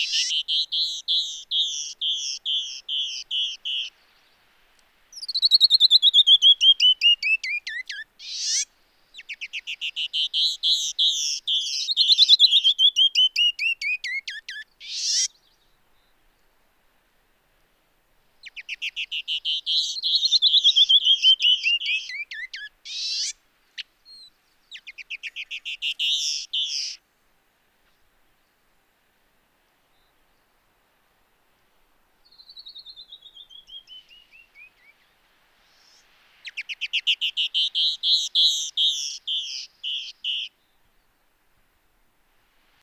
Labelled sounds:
Canyon Wren (Catherpes mexicanus)